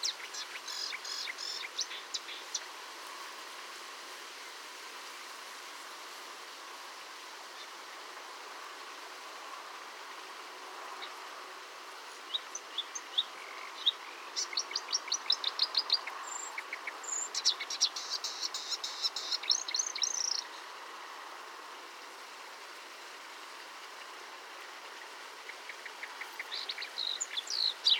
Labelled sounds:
Marsh Warbler (Acrocephalus palustris)